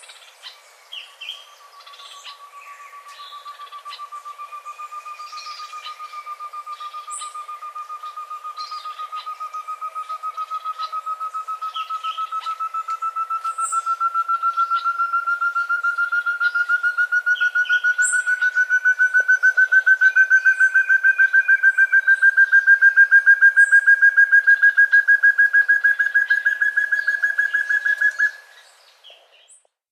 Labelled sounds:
Cryptic Antthrush (Chamaeza meruloides)
- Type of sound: song
- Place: Hotel Donati, Itatiaia NP, Rio de Janeiro state, Brazil
- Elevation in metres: 1500
- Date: 2016-08-29 07:30